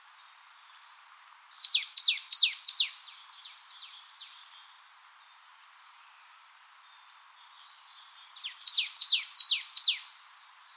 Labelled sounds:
Marsh Tit (Poecile palustris)
- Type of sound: song
- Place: Bloemendaal, Bloemendaal, North Holland, Netherlands
- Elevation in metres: 10
- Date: 2014-04-02 12:00